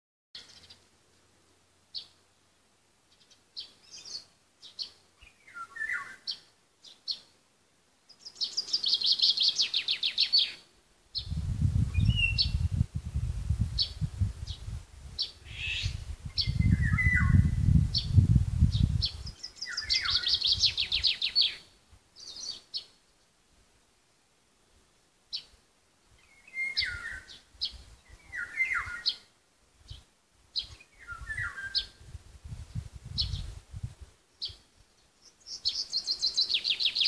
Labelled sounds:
Eurasian Golden Oriole (Oriolus oriolus)
- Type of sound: alarm call, song
- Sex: male
- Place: Šušara, Južnobanatski okrug, Vojvodina, Serbia
- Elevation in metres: 20
- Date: 2015-05-02 14:00